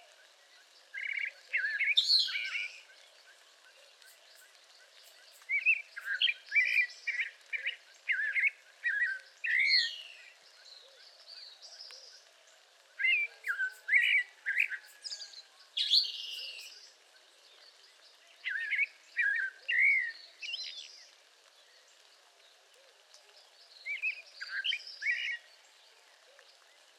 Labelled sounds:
Rufous-backed Thrush (Turdus rufopalliatus)
- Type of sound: song